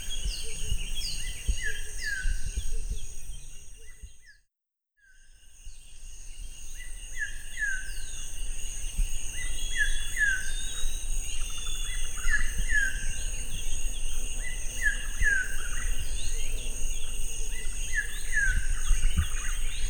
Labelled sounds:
Olive Long-tailed Cuckoo (Cercococcyx olivinus)
- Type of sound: song